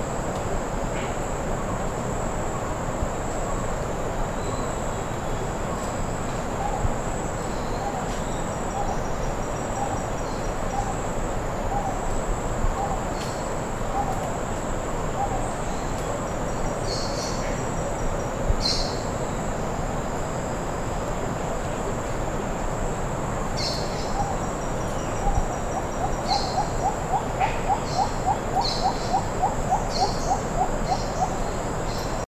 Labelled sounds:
Amboyna Cuckoo-Dove (Macropygia amboinensis)
- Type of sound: song